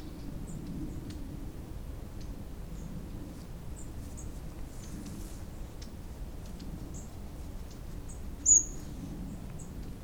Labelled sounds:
Long-tailed Tit (Aegithalos caudatus)
- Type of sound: call